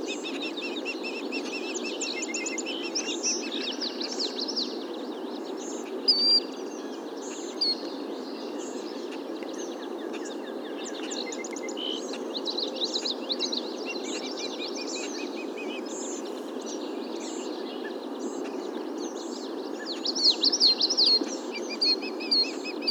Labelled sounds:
Western Osprey (Pandion haliaetus)